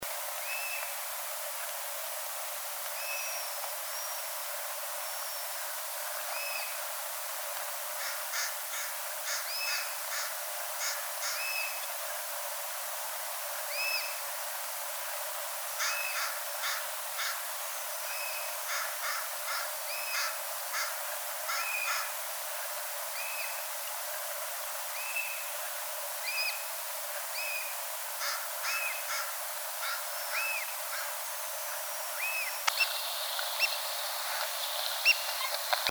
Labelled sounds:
Black Oystercatcher (Haematopus bachmani)
- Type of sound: call
- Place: Kingston Ferry Terminal, WA, United States
- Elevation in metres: 0
- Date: 1987-07-29
- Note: Natural calls (two kinds)